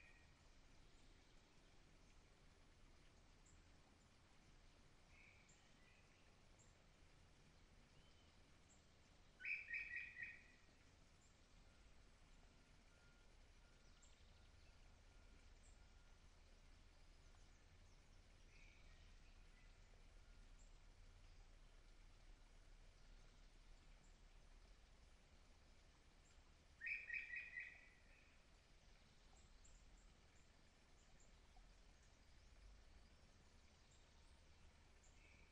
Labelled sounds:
Brown Tinamou (Crypturellus obsoletus)
- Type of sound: song